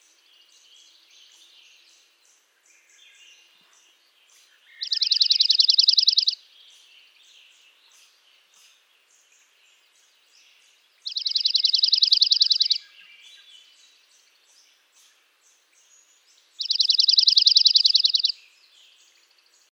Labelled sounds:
Dark-eyed Junco (Junco hyemalis)
- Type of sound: song